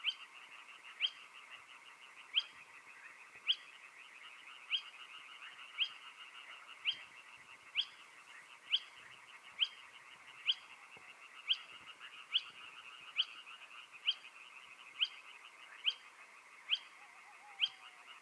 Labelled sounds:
Spotted Crake (Porzana porzana)
- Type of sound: song